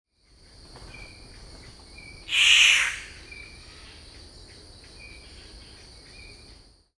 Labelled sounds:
Victoria's Riflebird (Ptiloris victoriae)
- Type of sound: song
- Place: Paluma Range National Park, Queensland, Australia
- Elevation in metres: 900
- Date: 2022-02-12 09:00